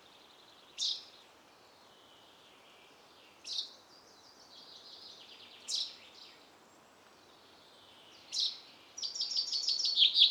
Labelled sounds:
Common Chaffinch (Fringilla coelebs)